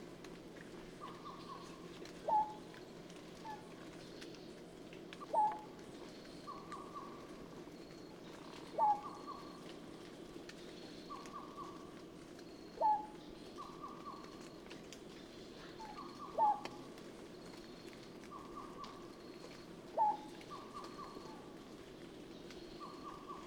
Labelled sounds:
Rufous-headed Ground Roller (Atelornis crossleyi)
- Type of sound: song